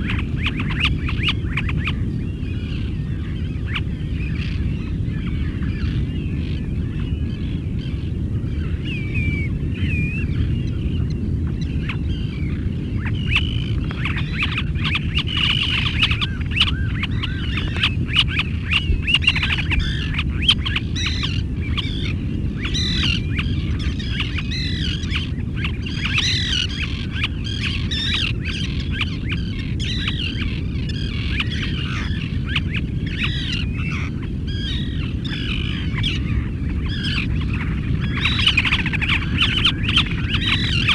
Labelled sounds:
Semipalmated Plover (Charadrius semipalmatus)
- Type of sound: call